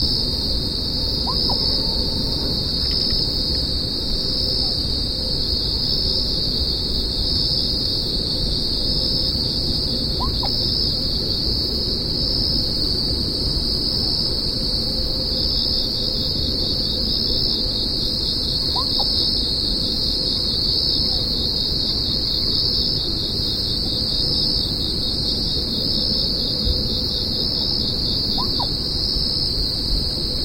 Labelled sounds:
Collared Scops Owl (Otus lettia)
- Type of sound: call, song
- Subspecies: erythrocampe
- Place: Guangdong province, Shenzhen, Long Hua Yang Tai Shan, China
- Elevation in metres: 200
- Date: 2011-06-18 21:00